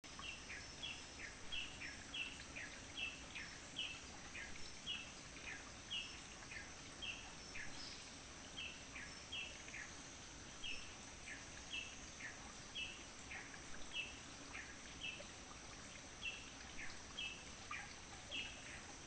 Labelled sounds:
Yellow-tailed Oriole (Icterus mesomelas)
- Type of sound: song
- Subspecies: taczanowskii
- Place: Loja, Ecuador
- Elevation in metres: 480
- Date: 2014-04-17 07:00